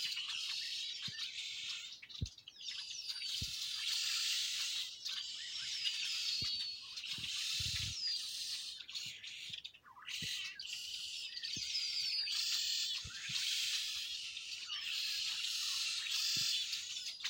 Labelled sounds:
Red-shouldered Blackbird (Agelaius assimilis)